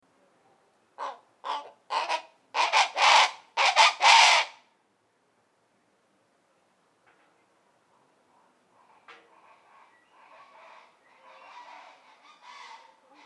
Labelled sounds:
Rufous-headed Chachalaca (Ortalis erythroptera)
- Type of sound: song
- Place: Jorupe NR, Loja, Ecuador
- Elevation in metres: 650
- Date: 2018-03-28